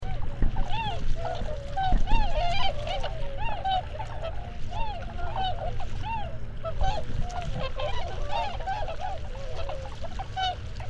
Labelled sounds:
Tundra Swan (Cygnus columbianus)
- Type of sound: call
- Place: District 10, Yuba County, California, United States
- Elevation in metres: 20
- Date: 2014-12-10 13:53